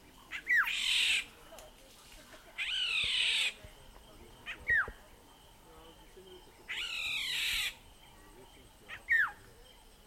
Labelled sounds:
Black-headed Oriole (Oriolus larvatus)